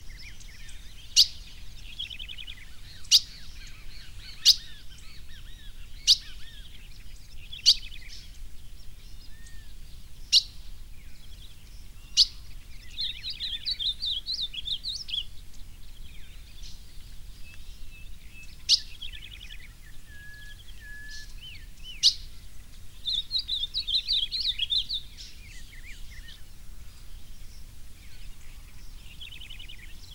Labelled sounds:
Ultramarine Grosbeak (Cyanoloxia brissonii)
- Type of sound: call
- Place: Lagoa Grande area, Pernambuco, Brazil
- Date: 2004-01-28 06:00
- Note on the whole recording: ID certainty 100%. (Archiv. tape 303 side A track 33 seq. B)